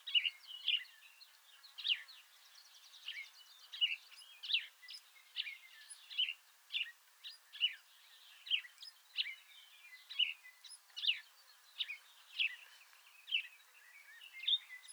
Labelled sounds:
Grey Vireo (Vireo vicinior)
- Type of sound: song